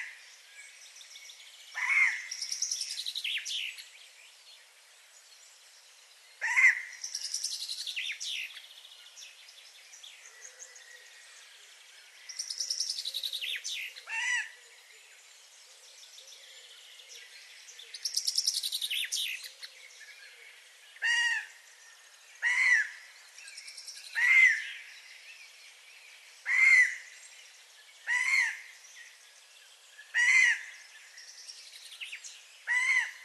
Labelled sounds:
Greater Spotted Eagle (Clanga clanga)
- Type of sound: call